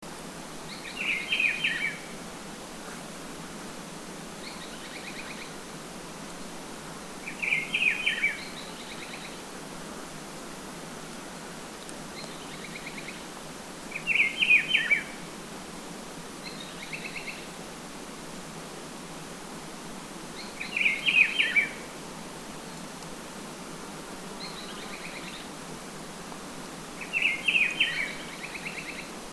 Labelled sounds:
Rufous-browed Peppershrike (Cyclarhis gujanensis)
- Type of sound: song
- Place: Purus River, Boca do Acre, State of Amazonas, Brazil
- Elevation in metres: 150
- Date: 2016-05-24 06:30
- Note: FCF01667 - Fonoteca Casa da Floresta